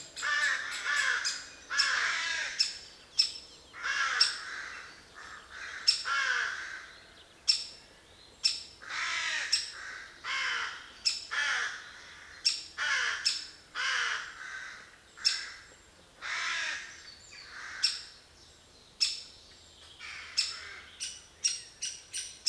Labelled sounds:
Great Spotted Woodpecker (Dendrocopos major)
- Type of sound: begging call, call, drumming
- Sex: female, male
- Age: juvenile
- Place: Ryedale District (near West Heslerton), North Yorkshire, England, United Kingdom
- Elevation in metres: 170
- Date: 2014-06-13 06:05